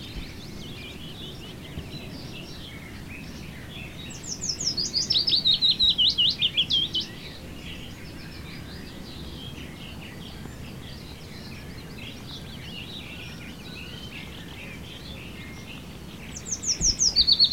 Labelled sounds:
Willow Warbler (Phylloscopus trochilus)
- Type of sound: song